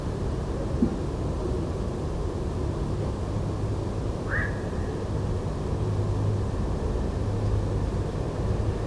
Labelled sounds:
Black-crowned Night Heron (Nycticorax nycticorax)
- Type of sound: nocturnal flight call
- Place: Arrondissement de Caen (near Feuguerolles-Bully), Calvados, Normandie, France
- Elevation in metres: 60
- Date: 2021-11-05 21:27